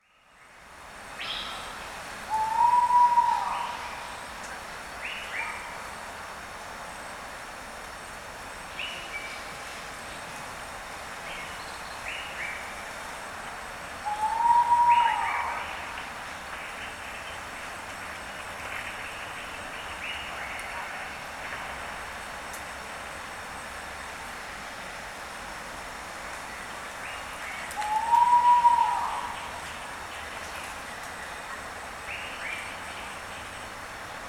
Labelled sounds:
Coral-billed Ground Cuckoo (Carpococcyx renauldi)
- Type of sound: song
- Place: near Pha Kluay Mai Campground, Khao Yai National Park, Nakhon Ratchasima, Thailand
- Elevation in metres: 700
- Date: 2016-04-26 07:30